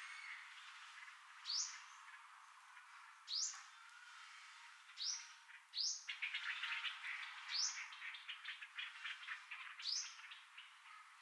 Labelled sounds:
Streak-eared Bulbul (Pycnonotus conradi)
- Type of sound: call